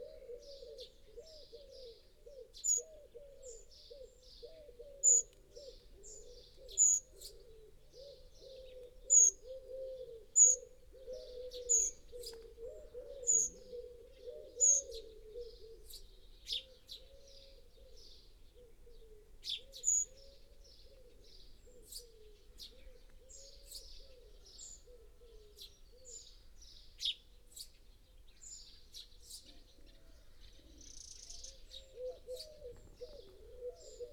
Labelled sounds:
Eurasian Wren (Troglodytes troglodytes)
- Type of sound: call